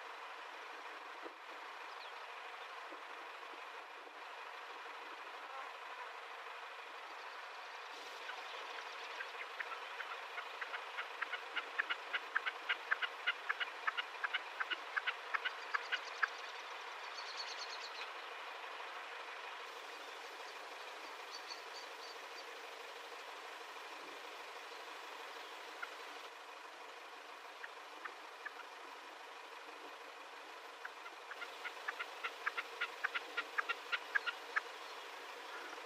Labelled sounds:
Red-legged Partridge (Alectoris rufa)
- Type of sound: song